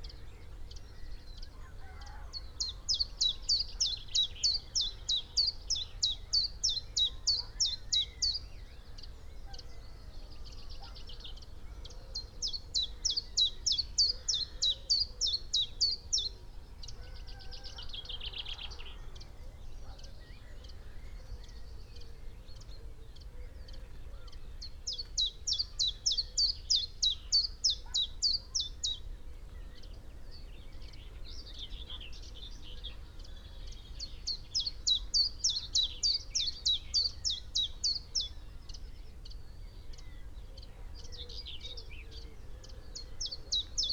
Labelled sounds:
Common Chiffchaff (Phylloscopus collybita)